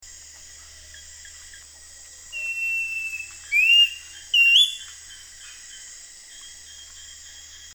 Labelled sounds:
Brown-winged Schiffornis (Schiffornis turdina)
- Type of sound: song
- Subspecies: amazonum
- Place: Mitu, Vaupes, Colombia
- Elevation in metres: 190
- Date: 2011-06-08 14:00